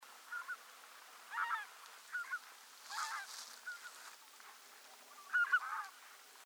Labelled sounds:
Greater White-fronted Goose (Anser albifrons)
- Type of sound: flight call
- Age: adult
- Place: Mietków, Województwo dolnośląskie, Poland
- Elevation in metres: 170
- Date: 2019-12-29 14:00
- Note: comparison Greater White-fronted Goose with Tundra Bean Goose two bird flying together